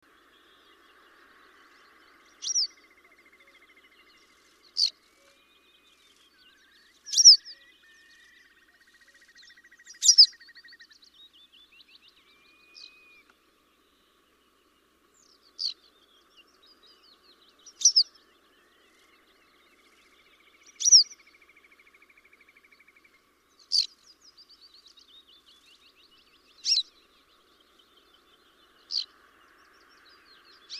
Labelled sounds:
Western Yellow Wagtail (Motacilla flava)
- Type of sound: alarm call
- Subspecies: thunbergi
- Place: Stordalen, Abisko, Lappland, Sweden
- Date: 2007-06-24